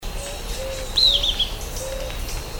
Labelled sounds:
Euler's Flycatcher (Lathrotriccus euleri)
- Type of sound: song
- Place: Ubajara, CE. IBAMA reserve, Brazil
- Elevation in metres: 900
- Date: 1998-03-11 06:33